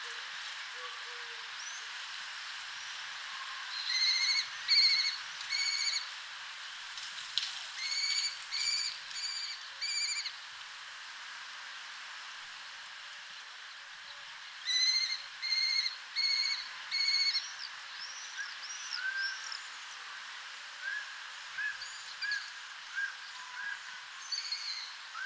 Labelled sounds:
Lesser Kestrel (Falco naumanni)
- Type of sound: call